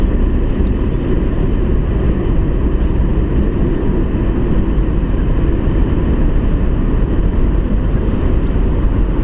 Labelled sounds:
Western Yellow Wagtail (Motacilla flava)
- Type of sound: flight call
- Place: Pinneberg (near Elmshorn), Schleswig-Holstein, Germany
- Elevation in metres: 10
- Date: 2019-08-31 05:52